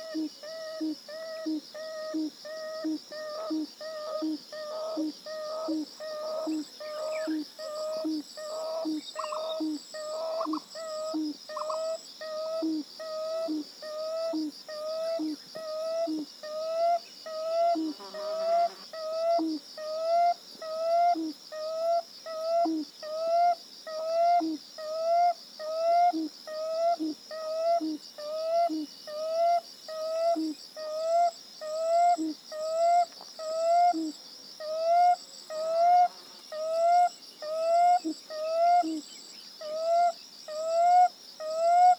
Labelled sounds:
Red-chested Flufftail (Sarothrura rufa)
- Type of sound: call